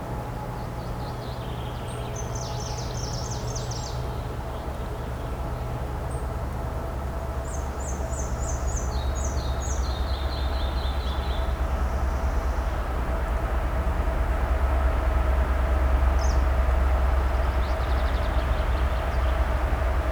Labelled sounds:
Red-breasted Flycatcher (Ficedula parva)
- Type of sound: song